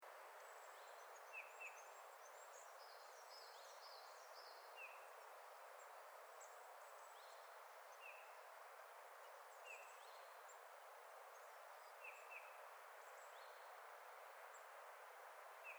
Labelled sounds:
Eurasian Bullfinch (Pyrrhula pyrrhula)
- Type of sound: call
- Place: Naturpark Stromberg-Heuchelberg, Baden-Württemberg, Germany
- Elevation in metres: 360
- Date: 2014-02-08
- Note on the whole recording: 1- and 2-syllable calls. Mixed forest. Late morning